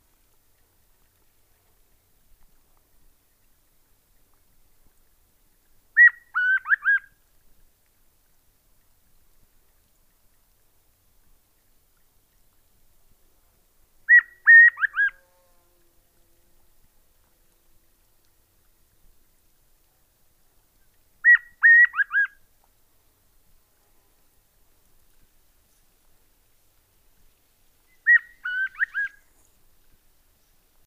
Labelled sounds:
Tawny Antpitta (Grallaria quitensis)
- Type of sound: song